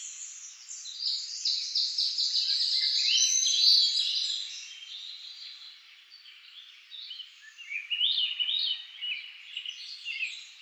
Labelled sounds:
Swainson's Thrush (Catharus ustulatus)
- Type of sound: song